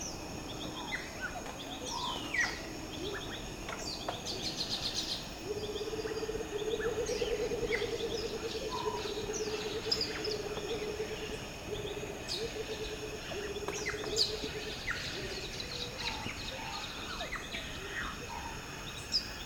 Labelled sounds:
Amazonian Motmot (Momotus momota)
- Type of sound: call, duet, song
- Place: Feijó, Acre - Gleba Afluente, Brazil
- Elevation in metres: 220
- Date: 2017-08-17 05:55